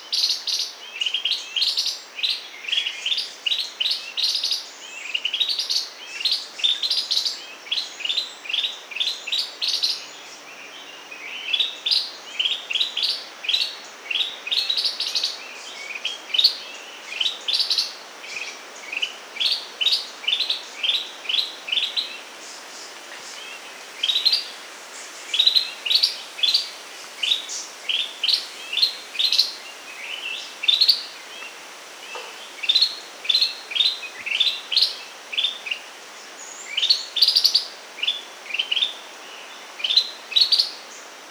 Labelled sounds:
Brown-cheeked Fulvetta (Alcippe poioicephala)
- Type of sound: call